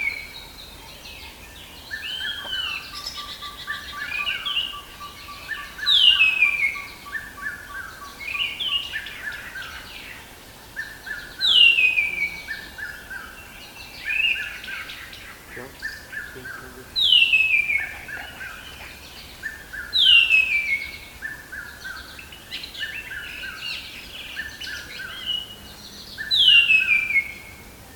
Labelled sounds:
Spotted Ground Thrush (Geokichla guttata)
- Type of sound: song